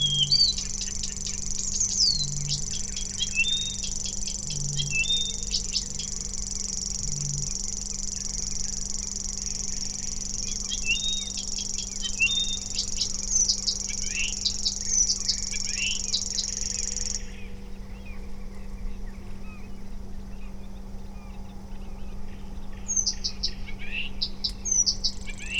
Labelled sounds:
Common Grasshopper Warbler (Locustella naevia)
- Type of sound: song